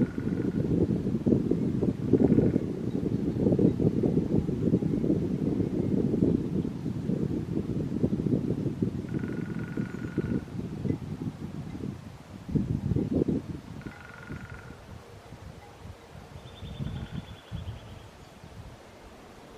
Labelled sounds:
Lesser Spotted Woodpecker (Dryobates minor)